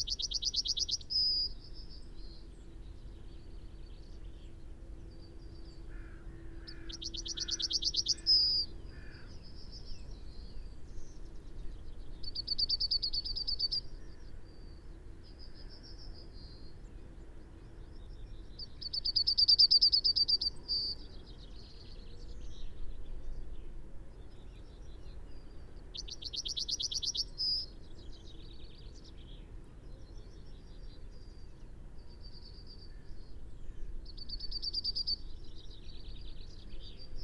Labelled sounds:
Yellowhammer (Emberiza citrinella)
- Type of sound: song